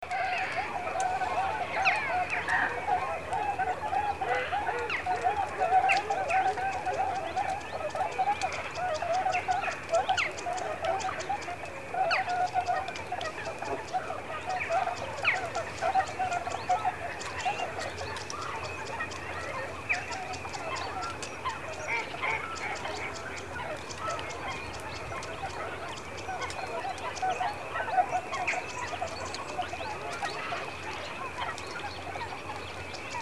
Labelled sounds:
Tundra Swan (Cygnus columbianus)
- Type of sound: call
- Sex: female
- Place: Arles, Bouches-du-Rhone, Provence-Alpes-Côte d'Azur, France
- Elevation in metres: 0
- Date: 1992-12-13